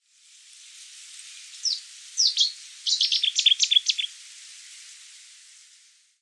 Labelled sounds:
Cetti's Warbler (Cettia cetti)
- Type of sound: song
- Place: La Teste-de-Buch, Gironde, Nouvelle-Aquitaine, France
- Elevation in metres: 0
- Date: 2021-02-27 10:30